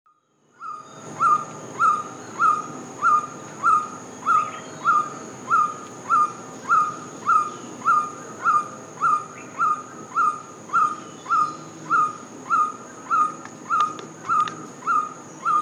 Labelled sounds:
Yellow-fronted Barbet (Psilopogon flavifrons)
- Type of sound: call
- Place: Seethawaka Wet Zone Botanic Gardens (near Labugama), Colombo, Western Province, Sri Lanka
- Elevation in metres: 100
- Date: 2021-03-24 08:30